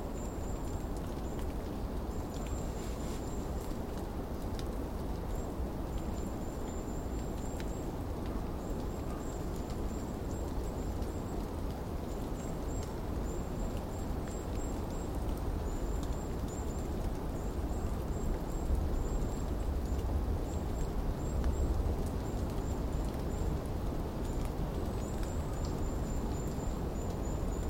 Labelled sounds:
Common Firecrest (Regulus ignicapilla)
- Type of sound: call